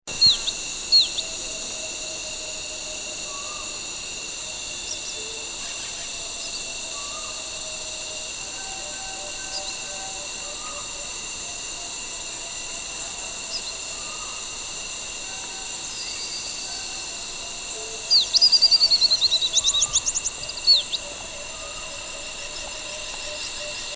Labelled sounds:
Violet Cuckoo (Chrysococcyx xanthorhynchus)
- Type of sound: flight call, song
- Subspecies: amethystinus
- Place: Mindanao: Bislig; PICOP, Philippines
- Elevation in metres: 100
- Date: 2010-04-18